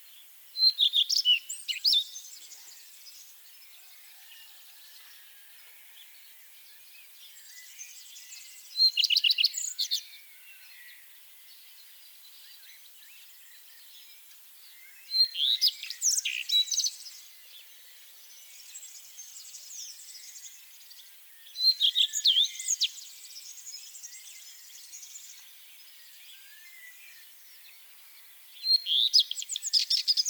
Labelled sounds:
Common Redstart (Phoenicurus phoenicurus)
- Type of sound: song